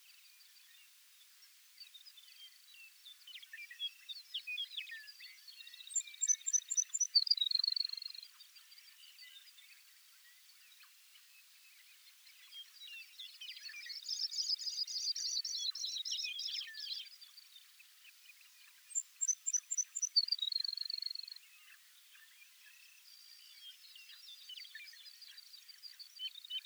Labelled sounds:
Sprague's Pipit (Anthus spragueii)
- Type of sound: flight song